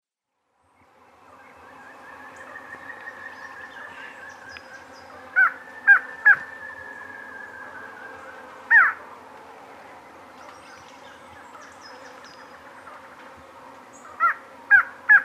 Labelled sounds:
Natterer's Slaty Antshrike (Thamnophilus stictocephalus)
- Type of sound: song
- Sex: male
- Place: Estrada da Mineradora Sinop, Mato Grosso, Brazil
- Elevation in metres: 320
- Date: 2016-07-31 06:00